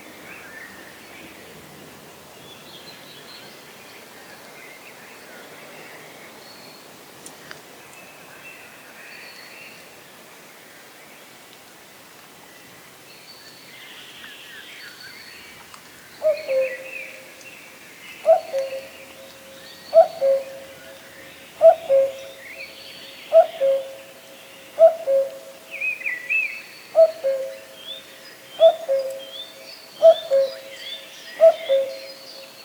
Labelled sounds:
Common Cuckoo (Cuculus canorus)
- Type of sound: song